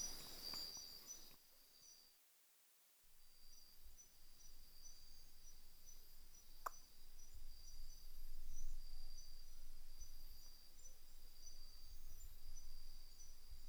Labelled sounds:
Solomons Frogmouth (Rigidipenna inexpectata)
- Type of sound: call